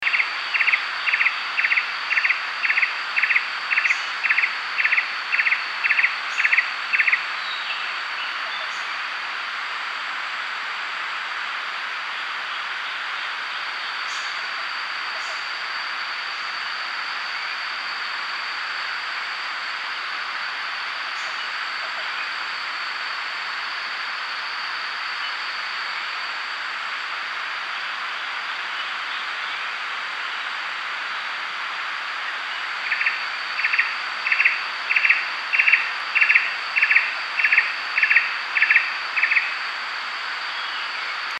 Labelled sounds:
Yellow-eared Barbet (Psilopogon australis)
- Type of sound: song
- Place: Carita, West Java, Indonesia
- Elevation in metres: 240
- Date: 2016-07-23 08:27